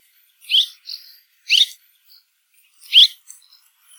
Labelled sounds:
Red-rumped Swallow (Cecropis daurica)
- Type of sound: flight call
- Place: Hyères, Var, Provence-Alpes-Côte d'Azur, France
- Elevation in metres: 0
- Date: 2017-04-27 18:30